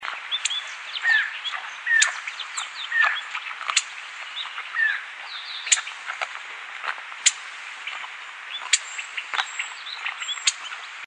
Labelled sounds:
Black-capped Warbling Finch (Microspingus melanoleucus)
- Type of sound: song
- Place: Tariquia, El Cajón, Tarija, Bolivia
- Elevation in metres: 670
- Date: 2004-08-21 11:32